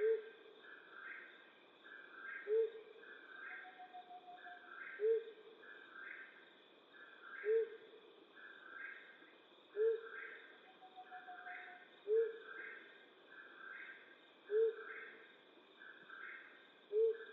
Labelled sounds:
Flammulated Owl (Psiloscops flammeolus)
- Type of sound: song